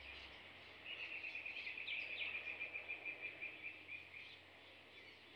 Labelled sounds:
Straight-billed Woodcreeper (Dendroplex picus)
- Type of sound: song
- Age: adult
- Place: Dr. Leon Croizat (near Coro), Miranda, Falcón, Venezuela
- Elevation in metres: 10
- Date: 2023-10-10 08:30